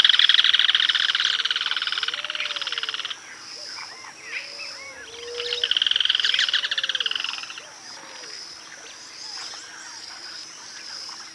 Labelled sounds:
Yellow-chinned Spinetail (Certhiaxis cinnamomeus)